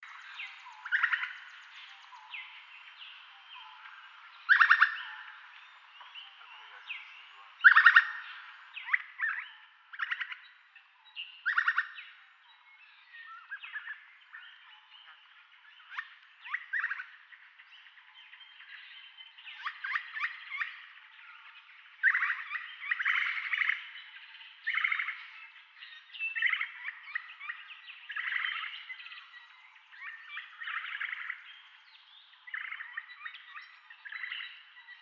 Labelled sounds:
Great Slaty Woodpecker (Mulleripicus pulverulentus)
- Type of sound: call
- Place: Tmat Boey, Preah Vihear Province, Cambodia
- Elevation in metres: 70
- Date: 2015-03-06 09:00